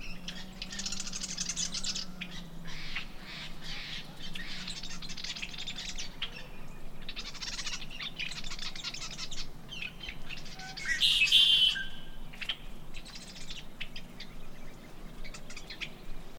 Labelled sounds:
Red-winged Blackbird (Agelaius phoeniceus)